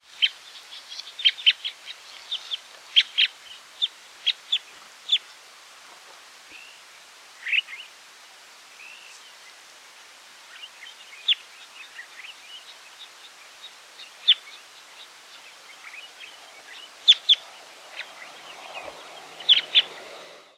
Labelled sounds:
Red Crossbill (Loxia curvirostra)
- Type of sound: call
- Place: Diamondfield Jack Campground, South Hills, Sawtooth National Forest, Cassia County, Idaho, United States
- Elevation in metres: 2100
- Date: 2014-11-16 12:20
- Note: Includes both Type 2 "Ponderosa Pine Crossbills" and Type 9 "South Hills Crossbills." eBird checklist